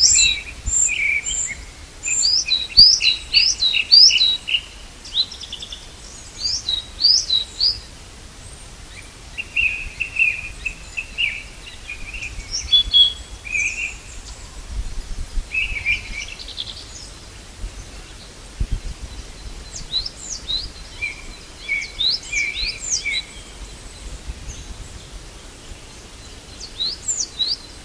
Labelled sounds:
Coal Tit (Periparus ater)
- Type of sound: song